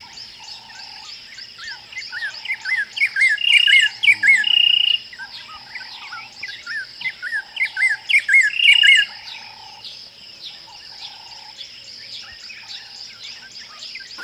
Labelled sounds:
White-browed Robin-Chat (Cossypha heuglini)
- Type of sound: song
- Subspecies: heu
- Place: Kruger Park (near Kruger National Park), Mopani, Limpopo, South Africa
- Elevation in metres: 220
- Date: 2022-01-27 06:30